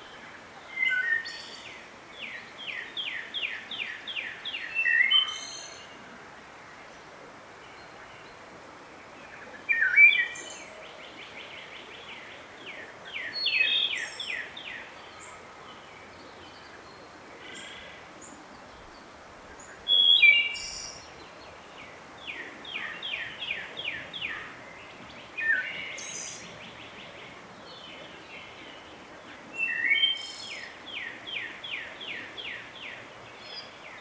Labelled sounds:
Wood Thrush (Hylocichla mustelina)
- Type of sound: song